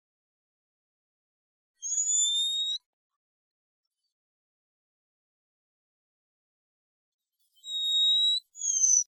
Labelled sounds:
Short-clawed Lark (Certhilauda chuana)
- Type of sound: song
- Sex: male
- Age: adult
- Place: Thamaga, Kweneng East, Kweneng District, Botswana
- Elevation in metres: 1000
- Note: this is part of a reference series of cleaned and compiled characteristic vocalizations of SCL dialects (therefore without date or exact location, but all from Botswana) used in preparation of Robert’s VII (there is 6 more CD's to upload with original recordings)